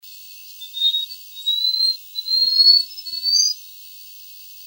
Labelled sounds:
Black-fronted Piping Guan (Pipile jacutinga)
- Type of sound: song
- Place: Alto Ribeira State Park (PETAR), Iporanga, São Paulo State, Brazil
- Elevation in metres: 550
- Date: 2012-09-19 08:05